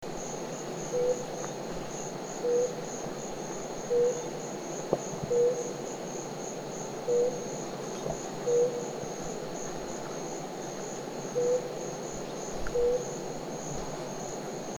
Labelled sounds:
Blue Ground Dove (Claravis pretiosa)
- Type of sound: song
- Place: Belmonte, Bahia, Brazil
- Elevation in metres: 20
- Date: 2017-03-28 07:30